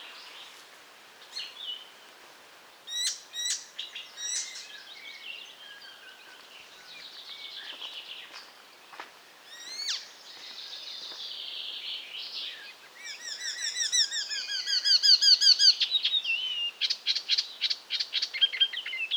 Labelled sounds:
Icterine Warbler (Hippolais icterina)
- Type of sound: song